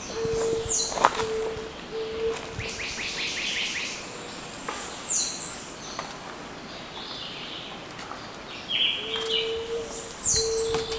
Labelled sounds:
Lesser Antillean Pewee (Contopus latirostris)